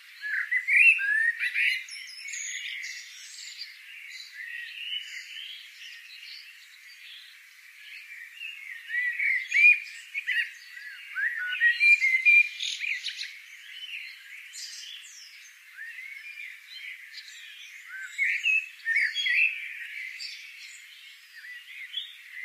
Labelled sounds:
Common Blackbird (Turdus merula)
- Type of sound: song